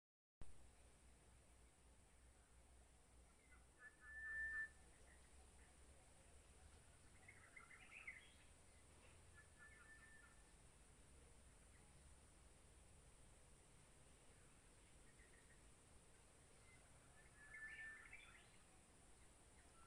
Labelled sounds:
Brown Illadopsis (Illadopsis fulvescens)
- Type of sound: song
- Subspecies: gularis
- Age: adult
- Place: Baruel, Préfecture de Mamou, Mamou, Guinea
- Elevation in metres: 360
- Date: 2023-02-20 07:30